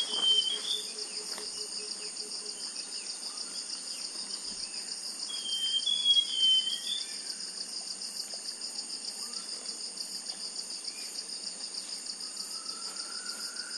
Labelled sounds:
Grey-throated Tit-Flycatcher (Myioparus griseigularis)
- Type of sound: song